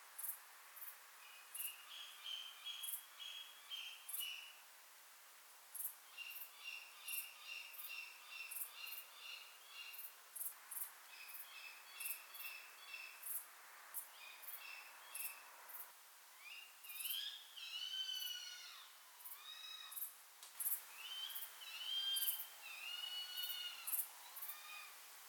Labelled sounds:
Tawny Owl (Strix aluco)
- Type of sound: alarm call
- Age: adult
- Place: Arrondissement de Torcy (near Chelles), Seine-et-Marne, Île-de-France, France
- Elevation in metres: 60
- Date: 2021-09-09 03:00
- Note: Découpé et raccordé, différents cris enregistrés pendant la nuit